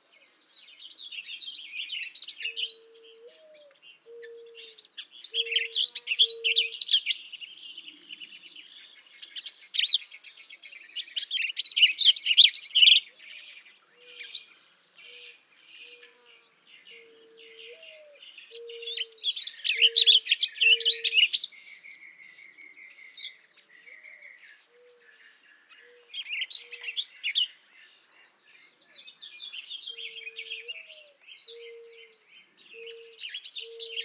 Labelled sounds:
Warbling Vireo (Vireo gilvus)
- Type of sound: song